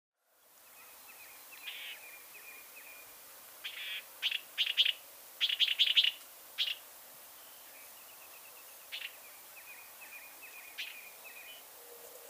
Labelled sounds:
Bewick's Wren (Thryomanes bewickii)
- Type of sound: call, song
- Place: Davis Mountains State Park, Jeff Davis Co, Texas, United States
- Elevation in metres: 1500
- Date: 2012-04-05 09:27